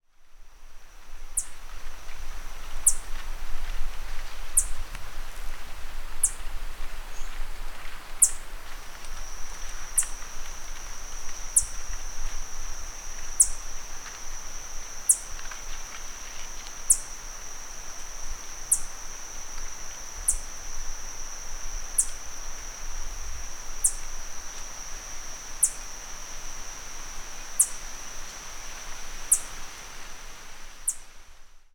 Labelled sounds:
Buff-tailed Coronet (Boissonneaua flavescens)
- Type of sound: call
- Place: La Mesenia, Colombia
- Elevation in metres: 2500